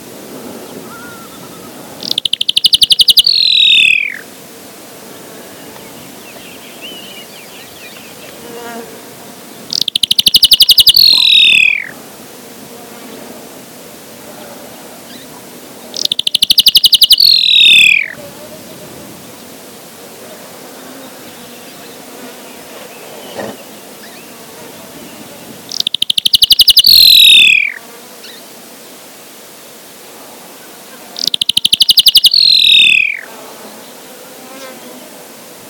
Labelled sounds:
African Rock Pipit (Anthus crenatus)